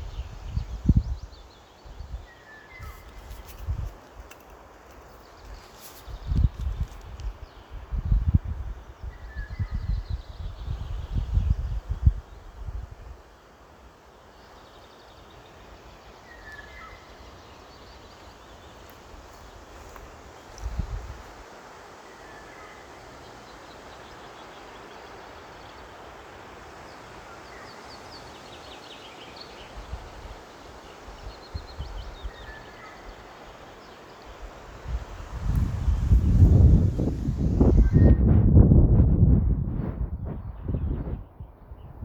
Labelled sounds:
Eurasian Golden Oriole (Oriolus oriolus)
- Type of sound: song